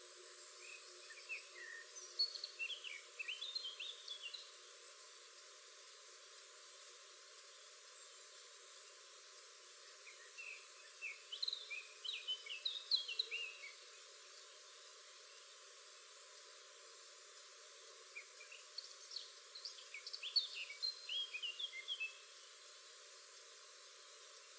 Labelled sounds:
Eurasian Blackcap (Sylvia atricapilla)
- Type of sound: song